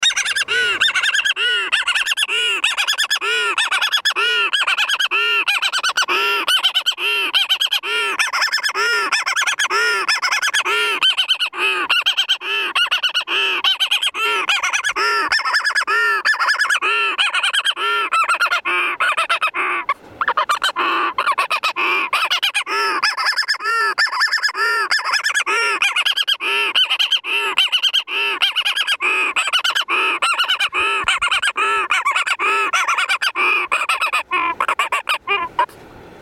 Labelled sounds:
Barolo Shearwater (Puffinus baroli)
- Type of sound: song
- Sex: male
- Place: Selvagem Grande, Ilhas Selvagens, Portugal
- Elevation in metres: 100
- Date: 2016-03-22 22:00
- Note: Probably male, calling from inside the nesting place